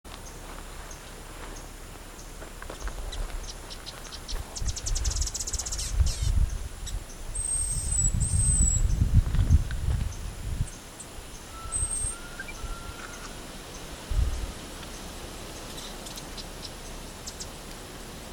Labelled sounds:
Masked Tanager (Stilpnia nigrocincta)
- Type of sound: song
- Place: San José del Guaviare, Guaviare, Colombia
- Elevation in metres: 190
- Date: 2012-09-27 16:40